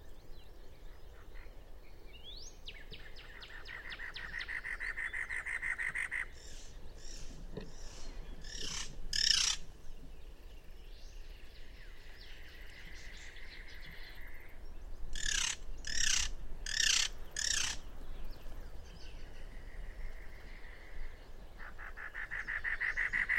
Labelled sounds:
Cactus Wren (Campylorhynchus brunneicapillus)